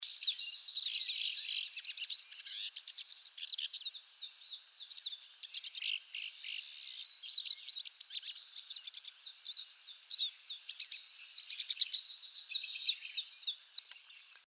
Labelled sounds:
Pine Siskin (Spinus pinus)
- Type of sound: call, imitation, song
- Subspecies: pinus
- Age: adult
- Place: Lower Penstemon CG, South Hills, Idaho, United States
- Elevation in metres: 2000
- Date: 2018-06-13 05:06
- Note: brief song; appropriation including House Wren call (but real one in background) and White-crowned Sparrow chatter?